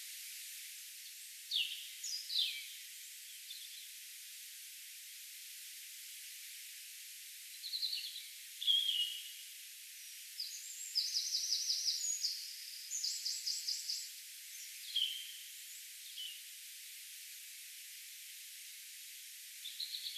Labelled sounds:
European Robin (Erithacus rubecula)
- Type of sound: song